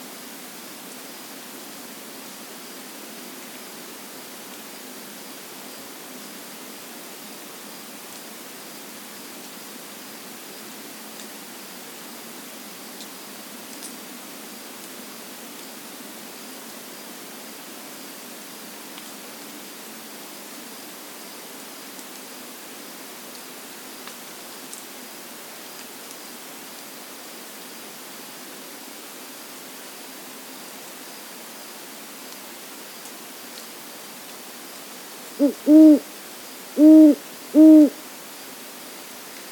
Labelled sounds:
Great Horned Owl (Bubo virginianus)
- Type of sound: song